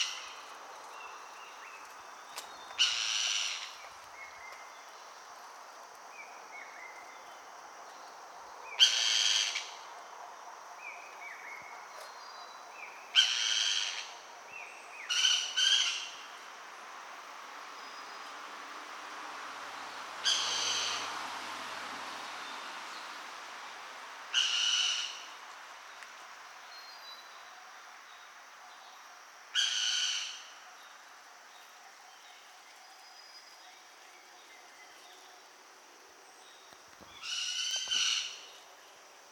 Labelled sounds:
Whitehead's Broadbill (Calyptomena whiteheadi)
- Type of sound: call
- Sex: male
- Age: adult
- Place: Rafflesia Information Centre, Crocker Range, Sabah, Borneo, Malaysia
- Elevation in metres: 1400
- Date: 2023-03-28 17:58